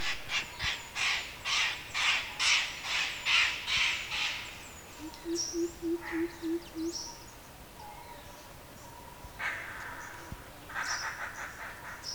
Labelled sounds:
Indochinese Roller (Coracias affinis)
- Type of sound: call
- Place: Sabsadao Station, Thablan National Park, Thailand
- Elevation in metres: 280
- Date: 2014-03-11 08:45